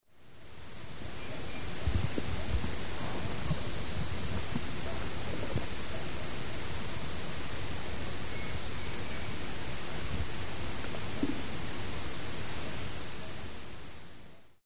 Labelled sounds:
Golden-winged Manakin (Masius chrysopterus)
- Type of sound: call
- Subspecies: peruvianus
- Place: Cajamarca: 3 km NNE of San José de Lourdes, Peru
- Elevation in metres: 1800